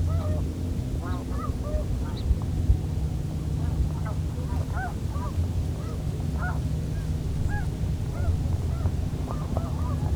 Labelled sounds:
Snow Goose (Anser caerulescens)
- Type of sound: call